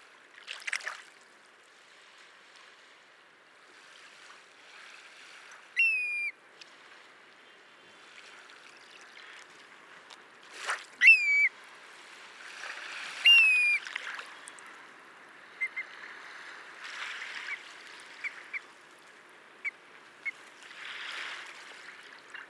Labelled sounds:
Grey Plover (Pluvialis squatarola)
- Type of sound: call